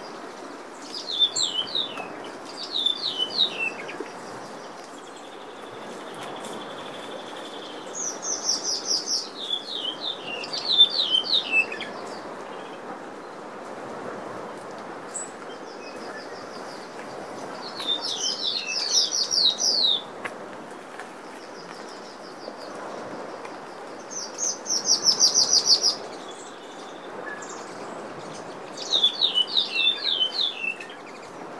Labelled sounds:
Whitehead (Mohoua albicilla)